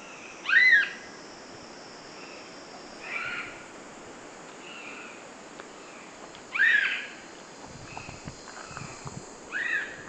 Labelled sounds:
Lidth's Jay (Garrulus lidthi)
- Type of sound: call